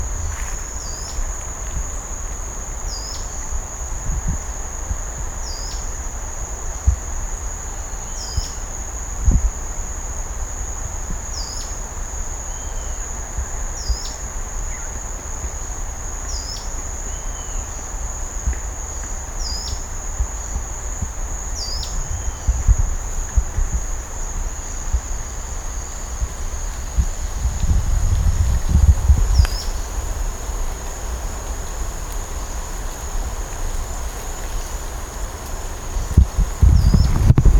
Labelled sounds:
Grey-bellied Spinetail (Synallaxis cinerascens)
- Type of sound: call
- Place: PP Urugua-i, Misiones, Argentina
- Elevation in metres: 320
- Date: 2019-04-02 13:00